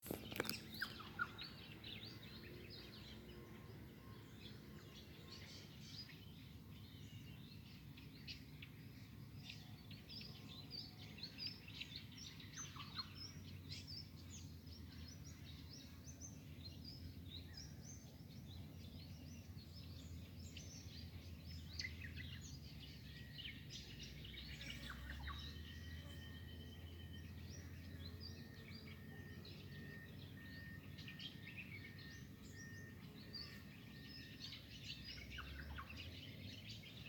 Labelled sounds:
Green Oriole (Oriolus flavocinctus)
- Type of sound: song
- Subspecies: flavocinctus
- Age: adult
- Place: Lee Point, Darwin Municipality, Northern Territory, Australia
- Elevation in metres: 10
- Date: 2021-10-22 08:02